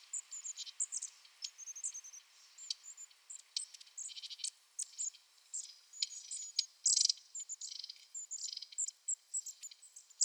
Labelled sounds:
Long-tailed Tit (Aegithalos caudatus)